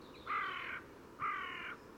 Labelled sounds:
Carrion Crow (Corvus corone)
- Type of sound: flight call
- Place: Carneville, Manche, Normandie, France
- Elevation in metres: 80
- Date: 2020-11-04 09:30